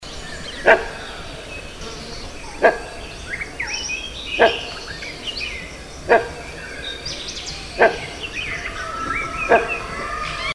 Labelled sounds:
Great Hornbill (Buceros bicornis)
- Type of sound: call
- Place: Jim Corbett National Park (near Garjiya), Nainital, Uttarakhand, India
- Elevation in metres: 500
- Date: 2013-05-28 09:00
- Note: 2 bird seen on tree trunk